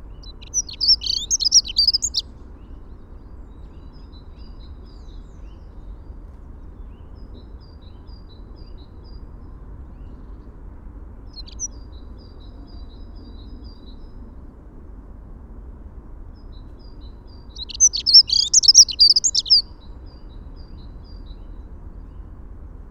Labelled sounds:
Dunnock (Prunella modularis)